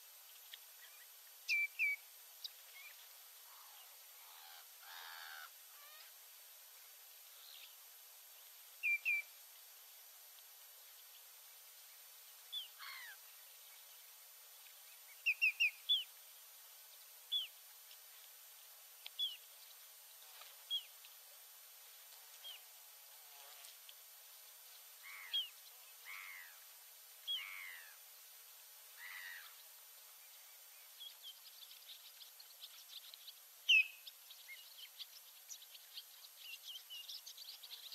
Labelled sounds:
Common Greenshank (Tringa nebularia)
- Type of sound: call